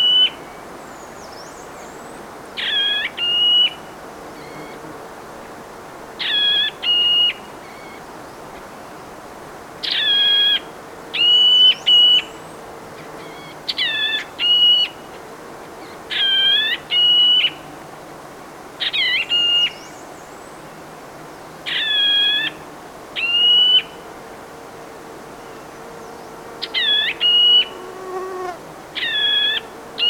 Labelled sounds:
Siberian Nuthatch (Sitta arctica)